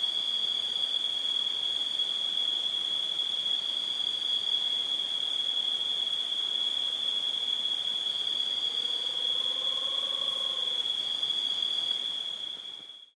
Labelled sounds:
West Peruvian Screech Owl (Megascops roboratus)
- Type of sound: song